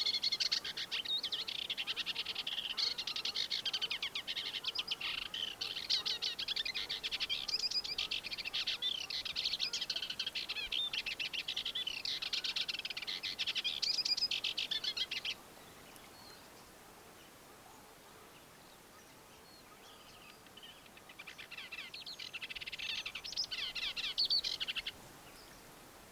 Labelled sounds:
Sykes's Warbler (Iduna rama)
- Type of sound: song